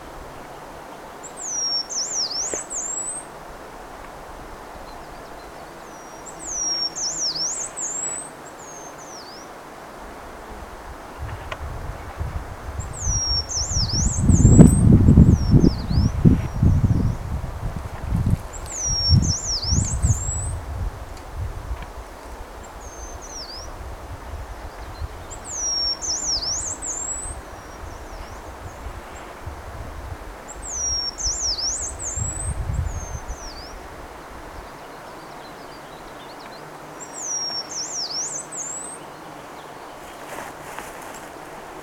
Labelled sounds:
Yellow-browed Warbler (Phylloscopus inornatus)
- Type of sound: duet